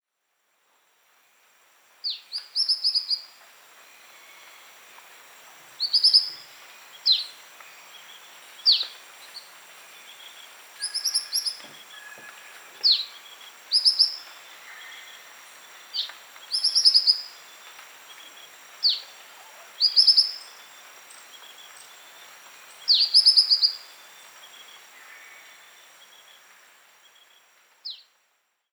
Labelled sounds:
Tropical Kingbird (Tyrannus melancholicus)
- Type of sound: song
- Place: Snowy Cotinga House, Changuinola, Provincia de Bocas del Toro, Panama
- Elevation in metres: 40
- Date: 2023-12-14 07:05